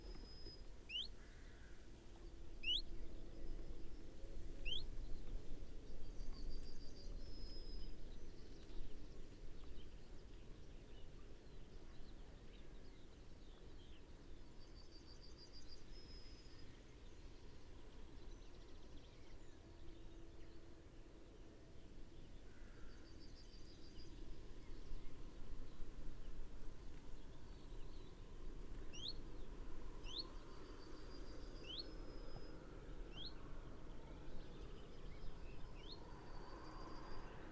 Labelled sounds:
Common Chiffchaff (Phylloscopus collybita)
- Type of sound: call
- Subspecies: collybita
- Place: Ryedale District (near Helperthorpe), North Yorkshire, England, United Kingdom
- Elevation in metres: 80
- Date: 2022-05-29 07:23